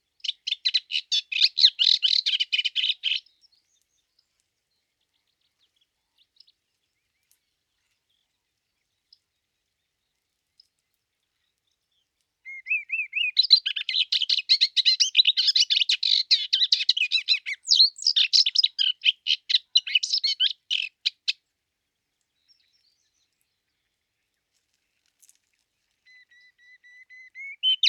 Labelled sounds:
Moustached Warbler (Acrocephalus melanopogon)
- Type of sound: song